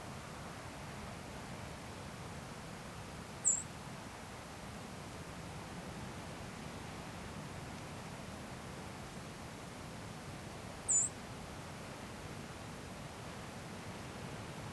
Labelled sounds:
White-throated Sparrow (Zonotrichia albicollis)
- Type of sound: call